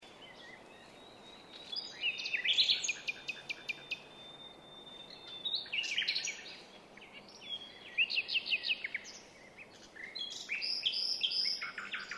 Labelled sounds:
Common Nightingale (Luscinia megarhynchos)
- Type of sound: song
- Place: Esparreguera, Baix Llobregat, Catalunya, Spain
- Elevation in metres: 240
- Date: 2020-06-12 21:00
- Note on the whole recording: In background several individuals